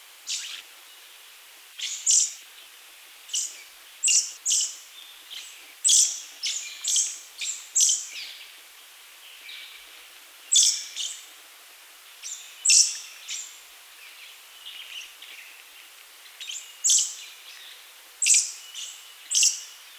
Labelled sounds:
Little Lorikeet (Parvipsitta pusilla)
- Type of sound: call
- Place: Werakata State Conservation Area (Pelton), New South Wales, Australia
- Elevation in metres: 150
- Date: 2017-05-27 13:00
- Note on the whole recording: Isolated calls made mostly by two perched birds